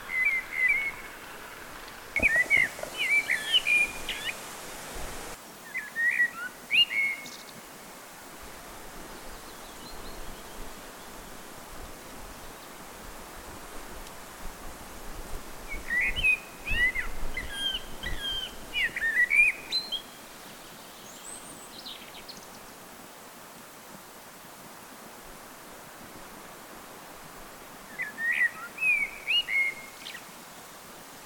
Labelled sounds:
Common Blackbird (Turdus merula)
- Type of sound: song